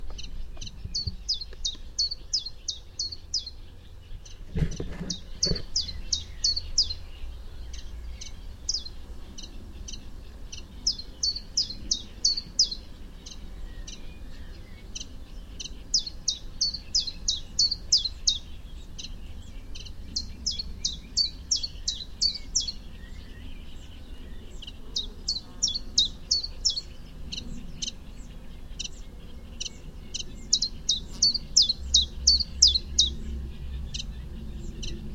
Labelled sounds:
Common Chiffchaff (Phylloscopus collybita)
- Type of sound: song
- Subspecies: collybita
- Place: Frossay, Loire-Atlantique, Pays de la Loire, France
- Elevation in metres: 0
- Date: 2017-06-04 10:00